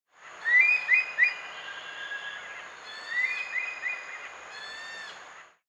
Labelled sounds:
Changeable Hawk-Eagle (Nisaetus cirrhatus)